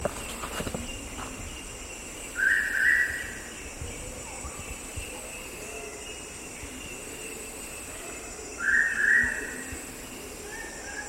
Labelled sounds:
Hooded Pitta (Pitta sordida)
- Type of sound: song
- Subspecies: novaeguineae
- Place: Tangguh, West Papua, Indonesia
- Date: 2002-03-28 16:30